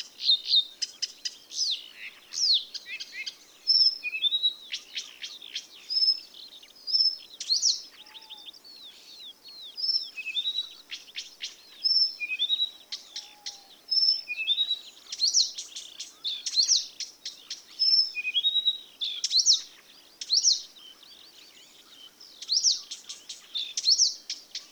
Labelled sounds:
Blyth's Reed Warbler (Acrocephalus dumetorum)